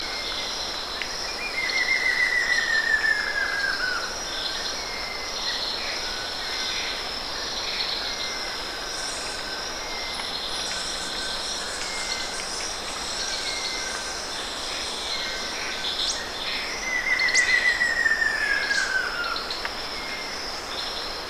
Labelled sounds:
Plain-brown Woodcreeper (Dendrocincla fuliginosa)
- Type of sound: song
- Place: Lower escalera, Bolivar, Venezuela
- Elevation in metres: 200
- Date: 2002-08-02 07:30
- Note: ID certainty 100%. (Archiv. tape 158 side A track 20 seq. A)